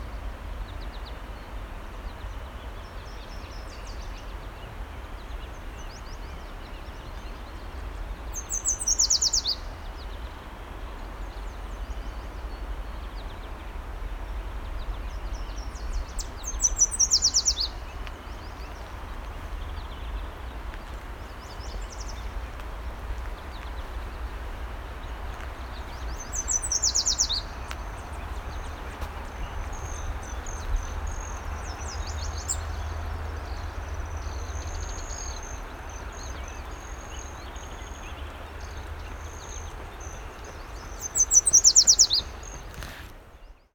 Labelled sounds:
American Yellow Warbler (Setophaga aestiva)
- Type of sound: song